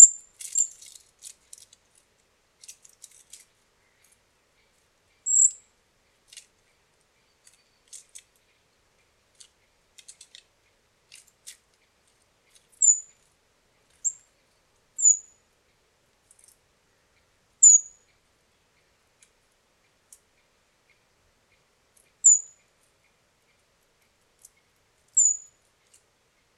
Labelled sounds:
Eurasian Treecreeper (Certhia familiaris)
- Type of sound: call